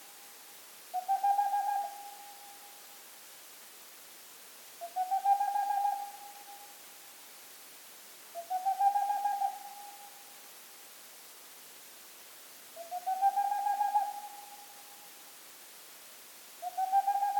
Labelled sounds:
Boreal Owl (Aegolius funereus)
- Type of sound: song